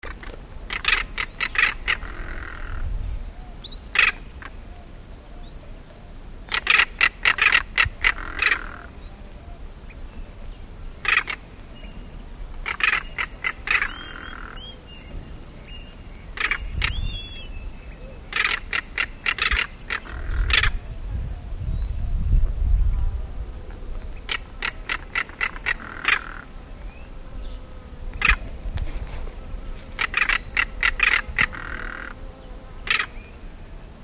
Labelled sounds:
Crested Caracara (Caracara plancus)
- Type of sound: call
- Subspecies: plancus
- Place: Curaçá, Bahia, Brazil
- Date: 1997-01-25